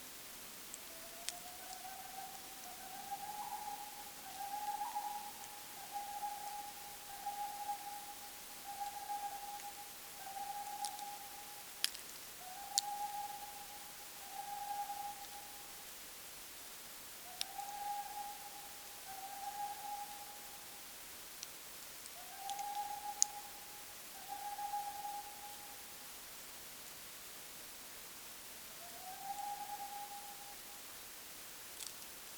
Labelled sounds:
Boreal Owl (Aegolius funereus)
- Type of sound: song, countersong
- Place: Grande-Rivière Château, Jura, Bourgogne-Franche-Comté, France
- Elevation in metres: 1100
- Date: 2021-04-09 23:00